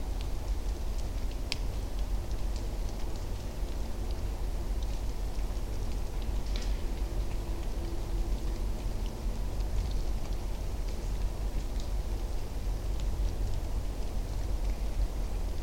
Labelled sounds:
Ural Owl (Strix uralensis)
- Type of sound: song